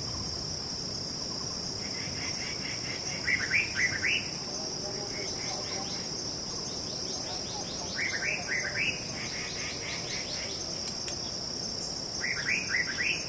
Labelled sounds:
Taiwan Scimitar Babbler (Pomatorhinus musicus)
- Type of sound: song